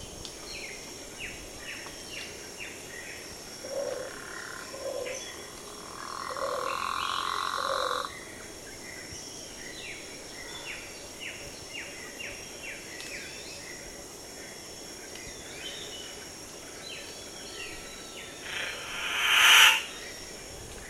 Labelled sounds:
Bornean Black Magpie (Platysmurus aterrimus)
- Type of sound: call